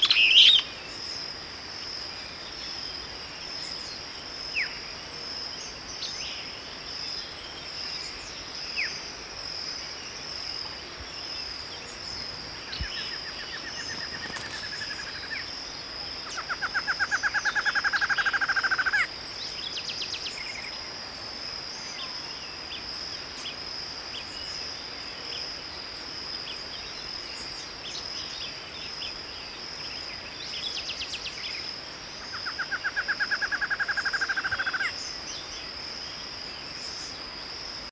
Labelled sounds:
Barred Antshrike (Thamnophilus doliatus)
- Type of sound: song